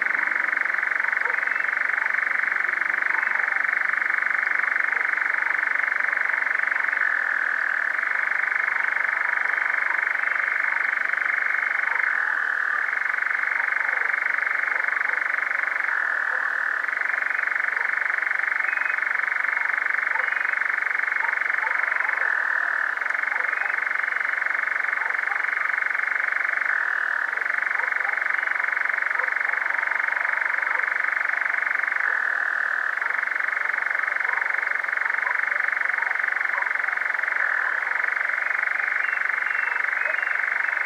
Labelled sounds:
European Nightjar (Caprimulgus europaeus)
- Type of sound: song